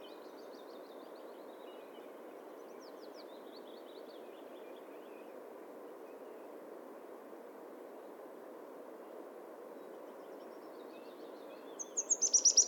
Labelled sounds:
Willow Warbler (Phylloscopus trochilus)
- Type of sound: song